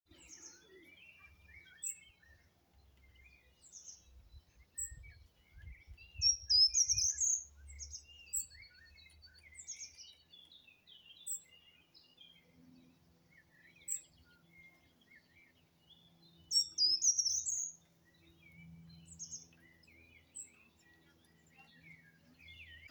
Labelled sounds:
Short-toed Treecreeper (Certhia brachydactyla)
- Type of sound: song
- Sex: male
- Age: adult
- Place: Arrondissement de Chartres (near Champhol), Eure-et-Loir, Centre-Val de Loire, France
- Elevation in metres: 120
- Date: 2021-04-22 18:33
- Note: Plus facile à entendre que à voir ce grimpereau chante depuis la canopée, surement pour que son chant porte plus loin